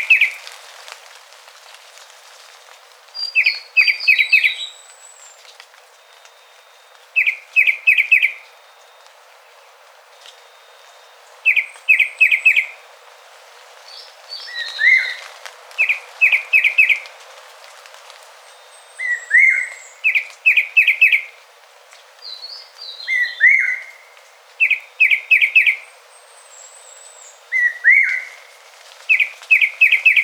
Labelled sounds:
Blyth's Shrike-babbler (Pteruthius aeralatus)
- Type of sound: song